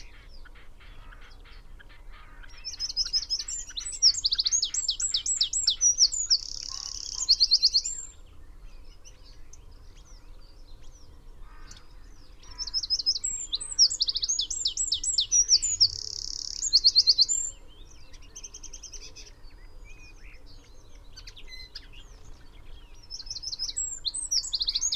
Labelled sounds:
Eurasian Wren (Troglodytes troglodytes)
- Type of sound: song